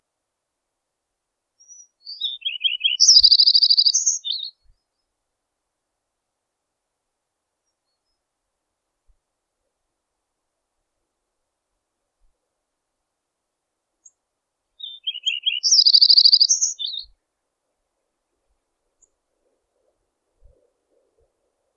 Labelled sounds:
Lincoln's Sparrow (Melospiza lincolnii)
- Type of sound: song
- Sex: male
- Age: adult
- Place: Blue Lake Road (near Markleeville), Alpine County, California, United States
- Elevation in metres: 2200
- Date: 2019-06-29 10:00
- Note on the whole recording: Riparian Tascam DR-05 Audacity